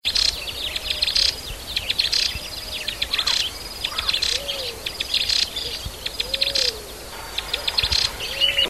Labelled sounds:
Rufous-sided Pygmy Tyrant (Euscarthmus rufomarginatus)
- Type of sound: song
- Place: Emas National Park, Goias state, Brazil
- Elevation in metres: 900
- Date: 2009-05-04